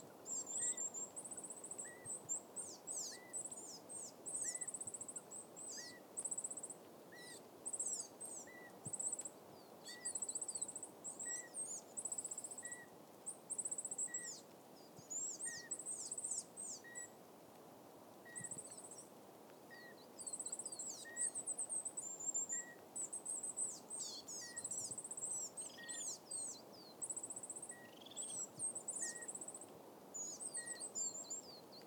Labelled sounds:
Eurasian Pygmy Owl (Glaucidium passerinum)
- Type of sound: song
- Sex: male
- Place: Acceglio, Provincia di Cuneo, Piemonte, Italy
- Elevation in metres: 1500
- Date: 2017-03-05 11:30